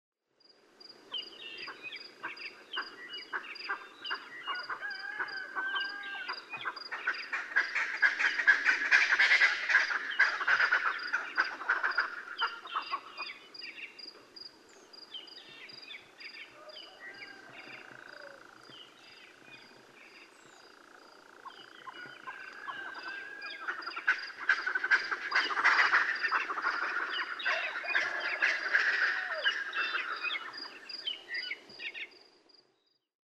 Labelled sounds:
Red-billed Spurfowl (Pternistis adspersus)